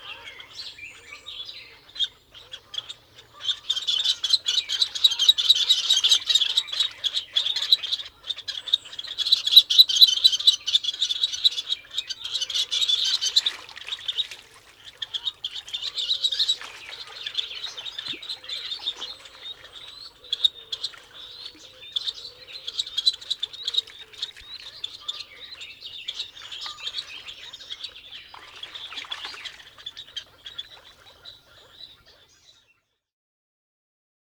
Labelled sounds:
Black-necked Grebe (Podiceps nigricollis)
- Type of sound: call